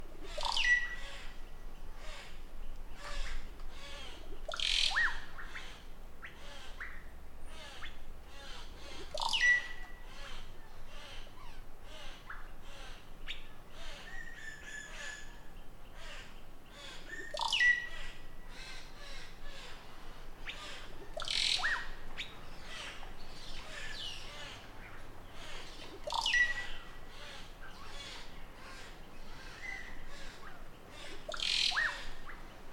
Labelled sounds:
Russet-backed Oropendola (Psarocolius angustifrons)
- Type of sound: song
- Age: adult
- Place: Cabañas San Isidro, Cosanga, Quijos, Napo, Ecuador
- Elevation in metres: 2100
- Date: 2022-07-15 11:00